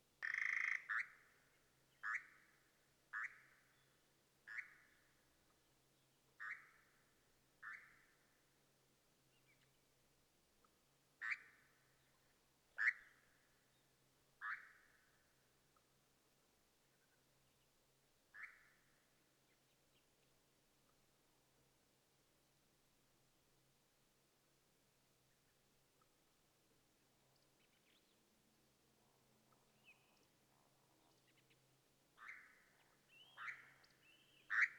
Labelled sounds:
European Nightjar (Caprimulgus europaeus)